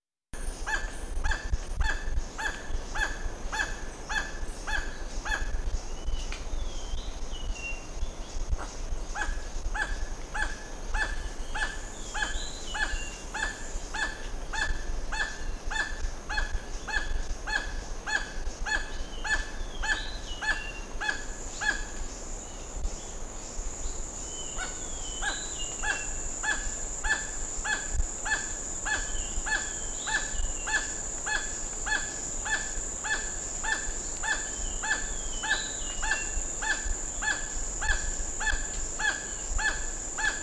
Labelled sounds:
Crimson-rumped Toucanet (Aulacorhynchus haematopygus)
- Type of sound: song
- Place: Territorio Kofán, Ipiales, Nariño, Colombia
- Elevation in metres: 800